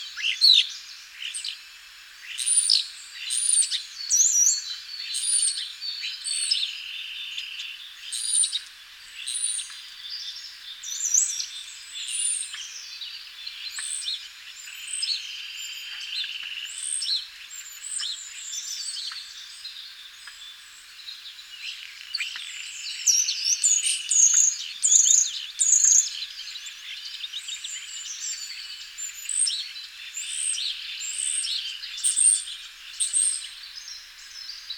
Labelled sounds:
Common Starling (Sturnus vulgaris)
- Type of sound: song
- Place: Toulouse, Haute-Garonne, Occitanie, France
- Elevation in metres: 150
- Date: 2018-03-28 09:30